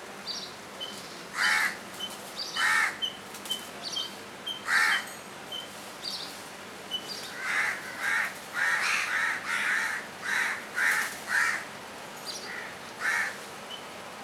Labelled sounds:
House Crow (Corvus splendens)
- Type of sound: call
- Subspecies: splendens
- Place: Maweni House, Kilifi, Kilifi County, Kenya
- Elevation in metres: 10
- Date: 2023-04-04 12:07
- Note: 3-4 birds calling in tree in beachfront garden. Recording amplified and high pass filter applied using Audacity